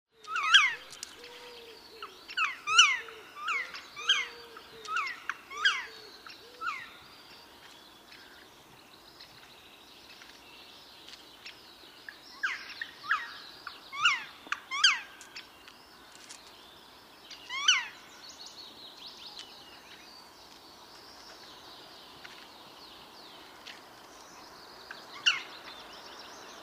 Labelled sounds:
Black Woodpecker (Dryocopus martius)
- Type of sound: call
- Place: Kalmthout, Antwerpen, Vlaanderen, Belgium
- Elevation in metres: 20
- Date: 2021-05-18 06:40